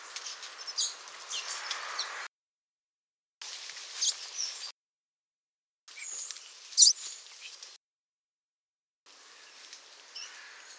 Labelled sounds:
Yellow-browed Warbler (Phylloscopus inornatus)
- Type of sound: aberrant, call, sequence of aberrant calls reminding pallas's
- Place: Audinghen, Pas-de-Calais, Hauts-de-France, France
- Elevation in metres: 60
- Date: 2020-10-03 07:30